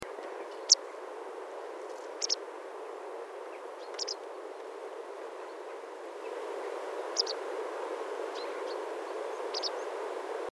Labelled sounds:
White Wagtail (Motacilla alba)
- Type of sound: flight call
- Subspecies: alba
- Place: Ameland, Netherlands
- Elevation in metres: 0
- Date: 2010-10-09 15:20
- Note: Ssp assumed, but cannot rule out yarelli